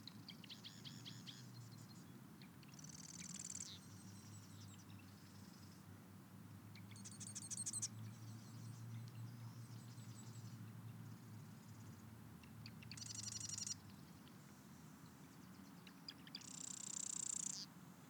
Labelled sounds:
Marsh Wren (Cistothorus palustris)
- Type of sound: song